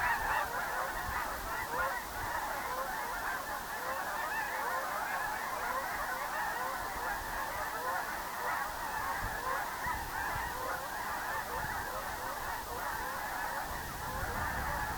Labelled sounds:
Snow Goose (Anser caerulescens)
- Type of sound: call